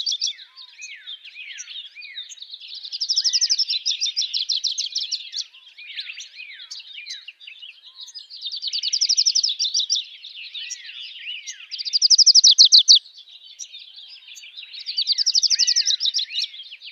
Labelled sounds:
Lucy's Warbler (Leiothlypis luciae)